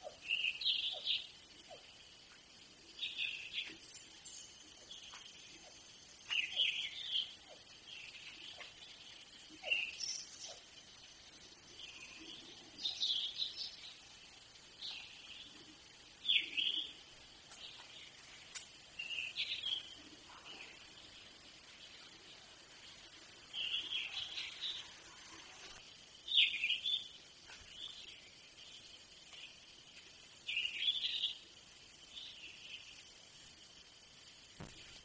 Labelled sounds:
Yellow-rumped Flycatcher (Ficedula zanthopygia)
- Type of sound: song